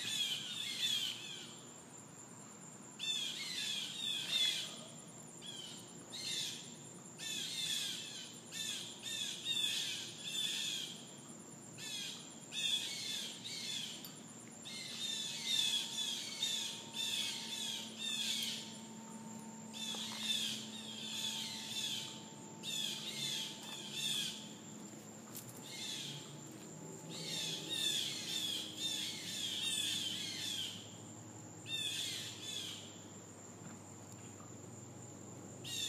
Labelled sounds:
Blue Jay (Cyanocitta cristata)